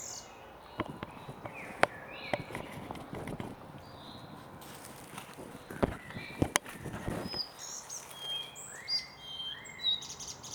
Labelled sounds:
Collared Flycatcher (Ficedula albicollis)
- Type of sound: song
- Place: Poznań, Poznań, Greater Poland Voivodeship, Poland
- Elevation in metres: 80
- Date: 2022-05-13 18:00